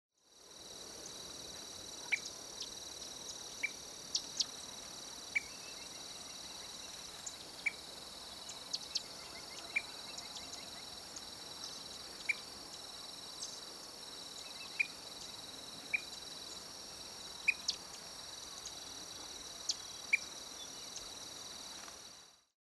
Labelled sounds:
Ash-throated Flycatcher (Myiarchus cinerascens)
- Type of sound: call
- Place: River Lakes Conservation Area near Viera, Brevard Co, Florida, United States
- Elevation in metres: 0
- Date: 2016-11-16 08:00